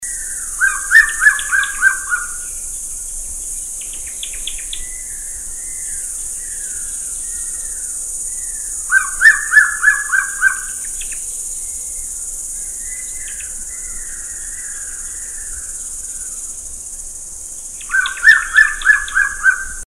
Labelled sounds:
Coquerel's Coua (Coua coquereli)
- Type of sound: song
- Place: Zombitse-Vohibasia National Park, Madagascar
- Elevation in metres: 800
- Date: 2013-11-09 10:30